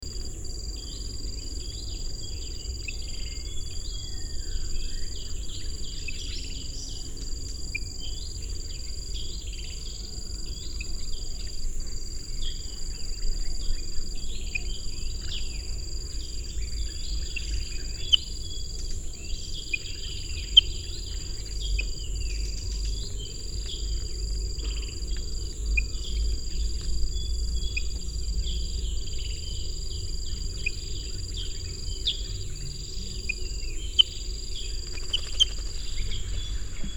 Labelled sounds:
Golden-crested Myna (Ampeliceps coronatus)
- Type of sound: call
- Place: Cát Tiên National Park, Tân Phú, Dong Nai, Vietnam
- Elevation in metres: 140
- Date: 2017-02-03 15:55
- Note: A flock of some 8 birds, quietly sitting in a tree some 15m away, uttering occasional contact calls around the 3kHz marker; four of the calls more prominent than the others. Eventually the flock leaves the tree without apparent reason